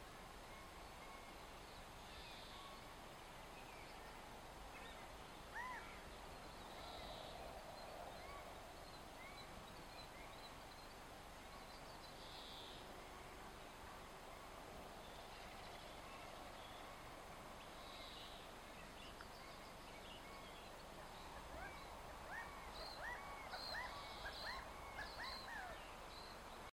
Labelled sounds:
California Quail (Callipepla californica)
- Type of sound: call